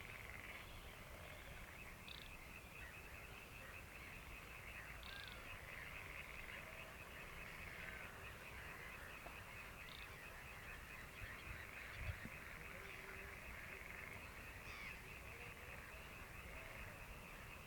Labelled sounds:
Baillon's Crake (Zapornia pusilla)
- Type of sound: song